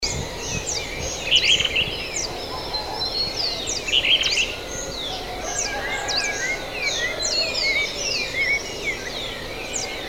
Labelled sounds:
Large Elaenia (Elaenia spectabilis)
- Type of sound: dawn song
- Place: Salta: Vaqueros, 12 km N Salta, Argentina
- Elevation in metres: 1270
- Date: 2021-12-21 06:05